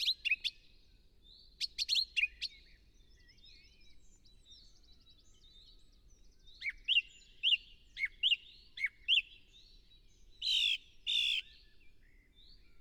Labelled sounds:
Song Thrush (Turdus philomelos)
- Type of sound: song